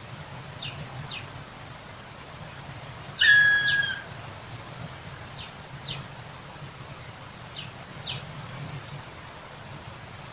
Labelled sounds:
Black Woodpecker (Dryocopus martius)